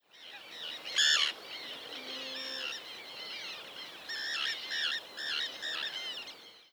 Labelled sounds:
Common Tern (Sterna hirundo)
- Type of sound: call, flight call
- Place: Aardlapalu, Kastre Rural Municipality, Tartu maakond, Estonia
- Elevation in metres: 30
- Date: 2021-07-11 06:00
- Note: Kreaa and kree-a-kit calls. HPF NR